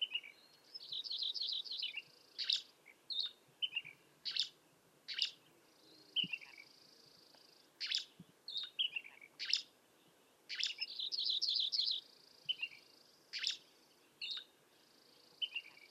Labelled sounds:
Black-throated Grey Warbler (Setophaga nigrescens)
- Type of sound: dawn song